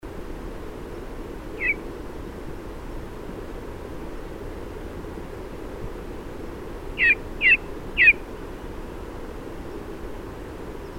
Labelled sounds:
Ring Ouzel (Turdus torquatus)
- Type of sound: subsong
- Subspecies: alpestris
- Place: Tarnawa Niżna, Bieszczady Mountains, Poland
- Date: 2011-04-01 11:30